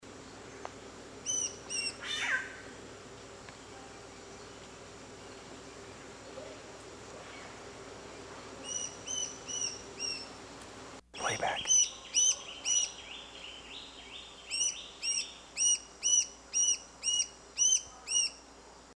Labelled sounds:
Dusky Myzomela (Myzomela obscura)
- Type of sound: call
- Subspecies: harterti
- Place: Queensland: Cape York Peninsula: Daintree NP, Australia
- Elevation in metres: 25
- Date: 1999-07-29 13:00
- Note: First 11 s natural, rest after playback. Ref.: 23:30-23:41, 23:50-23:57